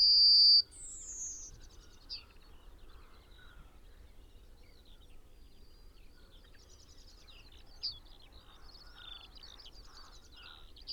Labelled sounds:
Yellowhammer (Emberiza citrinella)
- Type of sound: song